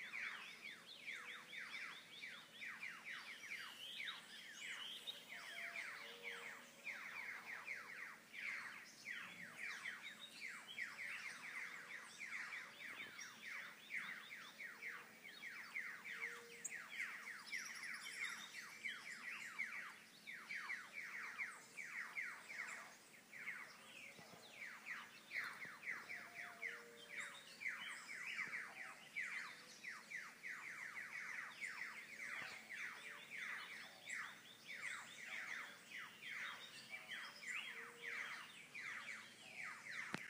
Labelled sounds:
Black-chested Jay (Cyanocorax affinis)